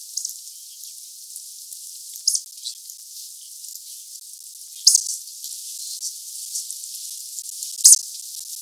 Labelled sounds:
Eurasian Woodcock (Scolopax rusticola)
- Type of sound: flight call
- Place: Aiguines, Var, Provence-Alpes-Côte d'Azur, France
- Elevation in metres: 1100
- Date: 2021-03-10 19:04
- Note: Filtre passe haut